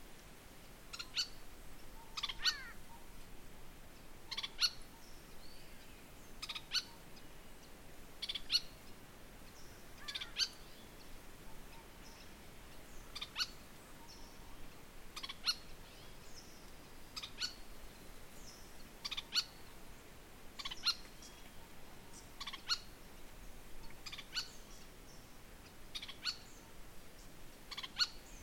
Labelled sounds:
Rufous-capped Spinetail (Synallaxis ruficapilla)
- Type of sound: song
- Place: Brejal, Bananal, São Paulo, Brazil
- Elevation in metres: 1200
- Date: 2016-07-24 06:30